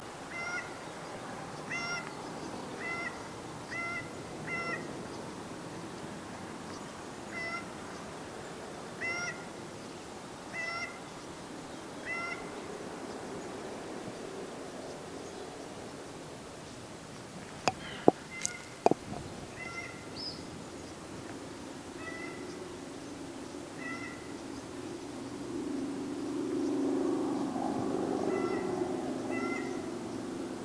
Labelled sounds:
Clark's Nutcracker (Nucifraga columbiana)
- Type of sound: call
- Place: Throop Peak Trail, Angeles National Forest, Los Angeles County, California, United States
- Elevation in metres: 2600
- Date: 2016-07-31 11:13
- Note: Recorded in lodgepole pines at a range of about 50 meters. This is one of several nutcrackers that were in the area. North-facing slope. Equipment: Sony PCM-M10 recorder and a Sennheiser MKE-400 microphone. Modifications to the file: cropped and amplified by 2.8 dB. Some handling noise is also audible